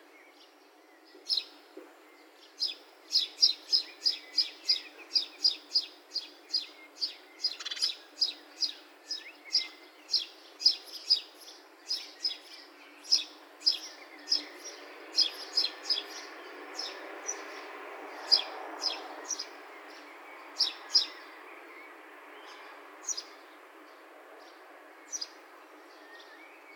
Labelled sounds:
House Sparrow (Passer domesticus)